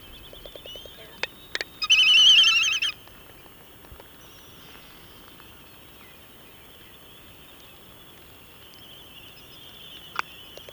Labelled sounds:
Laysan Albatross (Phoebastria immutabilis)
- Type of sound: call